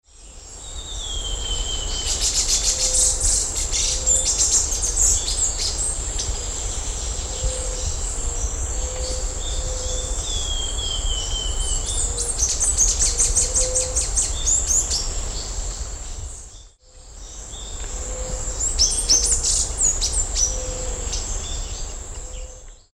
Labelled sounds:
Dusky-faced Tanager (Mitrospingus cassinii)
- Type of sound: call, song
- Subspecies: cassinii
- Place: Esmeraldas: Playa de Oro, village and vicinity, Río Santiago, Ecuador
- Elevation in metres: 60